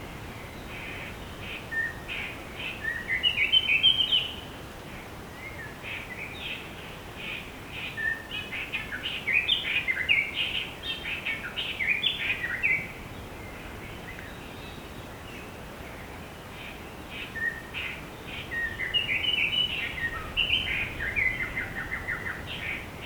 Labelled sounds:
Northern Marquesan Reed Warbler (Acrocephalus percernis)
- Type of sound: song